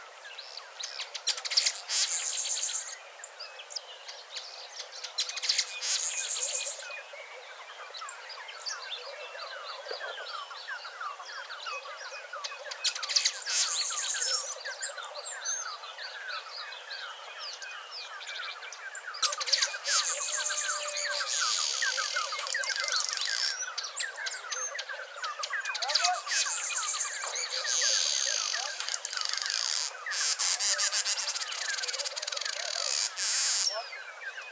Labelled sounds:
Vitelline Masked Weaver (Ploceus vitellinus)
- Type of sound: call, song
- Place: Karatu, Arusha Region, Tanzania
- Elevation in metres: 1500
- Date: 2018-06-10 07:30
- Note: In the garden of our lodge. Several Ploceus vitellinus present (and photographed) nearby at the time of recording. ID certainty 90%